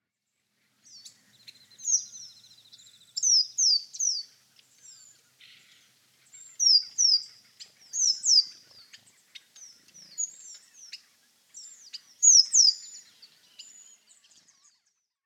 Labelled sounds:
Chestnut-rumped Thornbill (Acanthiza uropygialis)
- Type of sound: call
- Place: Bowra Station, near Cunnamulla, Queensland, Australia
- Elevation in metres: 200
- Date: 2015-10-14 10:00